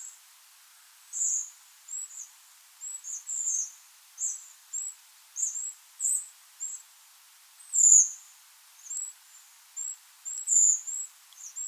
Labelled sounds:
Eurasian Treecreeper (Certhia familiaris)
- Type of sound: call